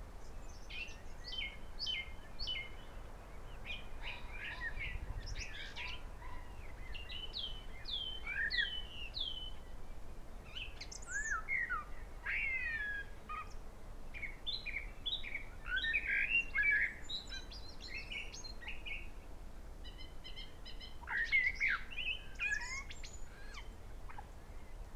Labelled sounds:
Common Blackbird (Turdus merula)
- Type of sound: song